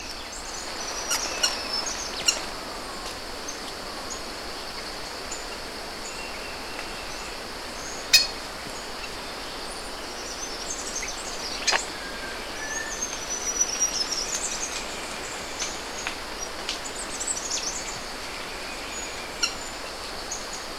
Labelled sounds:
Grass-green Tanager (Chlorornis riefferii)
- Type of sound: call
- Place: Huacamayos ridge, Napo, Ecuador
- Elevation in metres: 2000
- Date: 2006-02-13 11:00
- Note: ID certainty 100%. (Archiv. tape 191 side B track 11 seq. A)